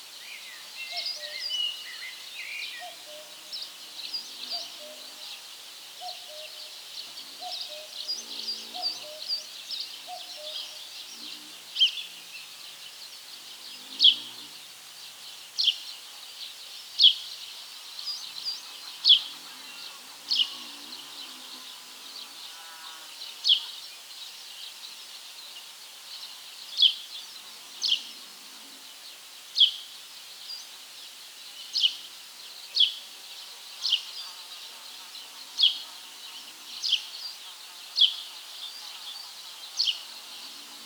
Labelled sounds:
Spanish Sparrow (Passer hispaniolensis)
- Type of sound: alarm call, call, various calls
- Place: Aljarafe (near Aznalcázar), Sevilla, Andalucía, Spain
- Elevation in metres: 10
- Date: 2018-05-27 09:30